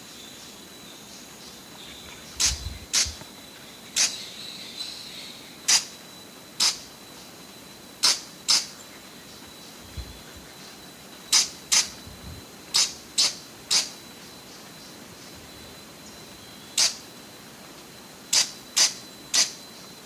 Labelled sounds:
Wedge-billed Woodcreeper (Glyphorynchus spirurus)